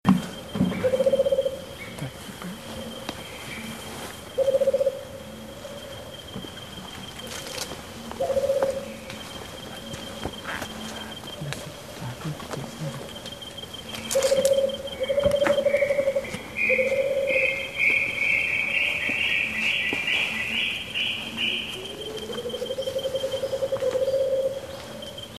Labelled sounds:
Rufous-capped Motmot (Baryphthengus ruficapillus)
- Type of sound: call
- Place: Poço Preto trail, Iguaçu NP, Parana state, Brazil
- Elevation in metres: 220
- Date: 2008-07-15 7:12